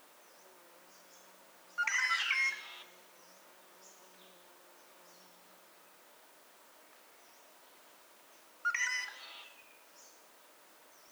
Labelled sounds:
Grey Treepie (Dendrocitta formosae)
- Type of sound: call